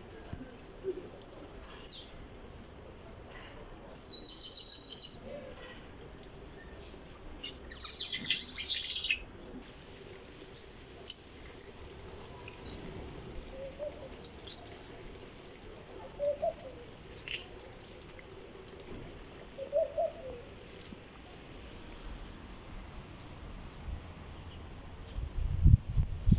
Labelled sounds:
Compact Weaver (Ploceus superciliosus)